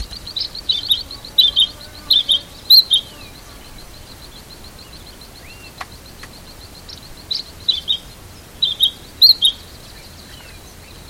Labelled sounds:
Long-billed Crombec (Sylvietta rufescens)
- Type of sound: song
- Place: Camdeboo Local Municipality (near Graaff-Reinet), Western District, Eastern Cape, South Africa
- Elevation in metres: 850
- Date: 2020-12-16 06:30